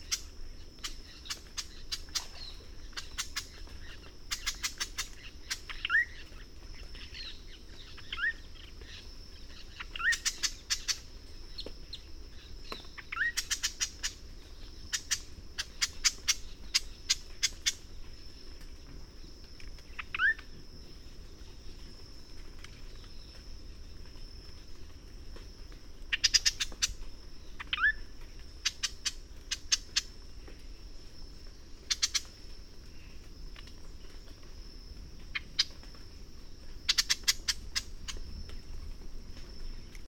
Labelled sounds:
Long-billed Wren (Cantorchilus longirostris)